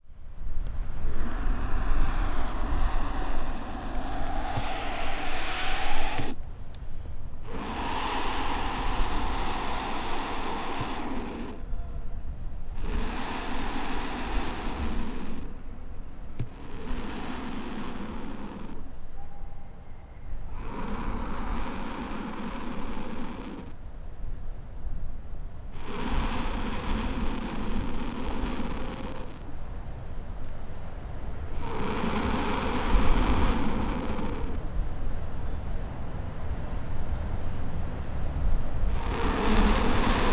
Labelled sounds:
Turkey Vulture (Cathartes aura)
- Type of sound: alarm call, call, hatchling or nestling
- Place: Isla Chungungo, Chile
- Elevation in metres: 30
- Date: 2020-01-05 10:00